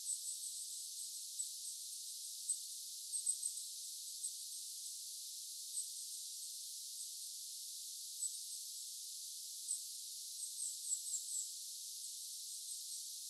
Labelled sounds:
Goldcrest (Regulus regulus)
- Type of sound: call